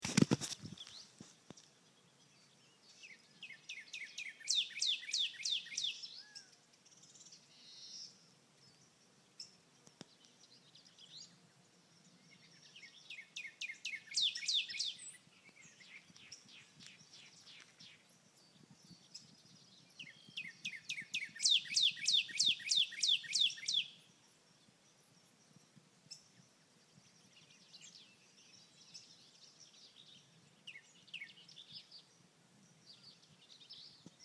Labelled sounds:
Northern Cardinal (Cardinalis cardinalis)
- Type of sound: song
- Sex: male
- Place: Wenden, La Paz County, Arizona, United States
- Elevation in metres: 380
- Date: 2015-05-09 08:00
- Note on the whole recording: This is about the westernmost extent of the Northern Cardinal's range although a few birds can often be found a bit farther west in between here and the Bill Williams River delta. The bird was singing from the top of a large honey mesquite about 15ft high and about the same distance away from me. There were a few other Cardinals in the area but never heard them countersinging and never saw any females. Brief bouts of singing were juxtaposed with long bouts of silence. The bird was possibly induced to sing by our presence but can't be certain. Weather conditions were unseasonably cool at about 55-60F but cloudless and windless. After it finished singing at the top of the mesquite it dropped down deeper into it and sang briefly then stopped singing